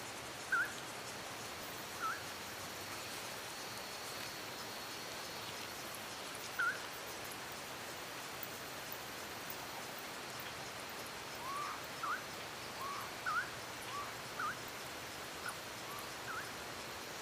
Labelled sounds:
Short-tailed Nighthawk (Lurocalis semitorquatus)
- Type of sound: call, song
- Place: Taquaral de Goiás, Taquaral de Goiás, Goiás, Brazil
- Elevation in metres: 750
- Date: 2023-03-09 18:47